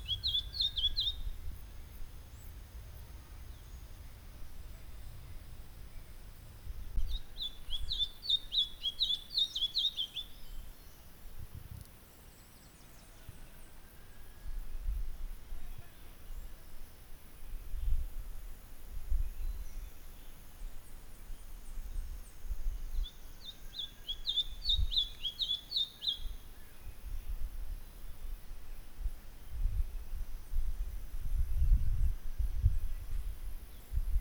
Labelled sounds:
Olive-crowned Yellowthroat (Geothlypis semiflava)
- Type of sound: song